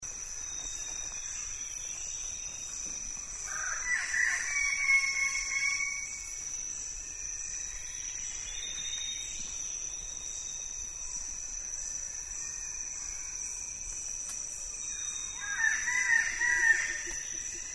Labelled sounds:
Standardwing (Semioptera wallacii)
- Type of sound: song
- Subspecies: halmaherae
- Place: Foli, Halmahera, Indonesia
- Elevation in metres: 150
- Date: 2011-08-21 06:05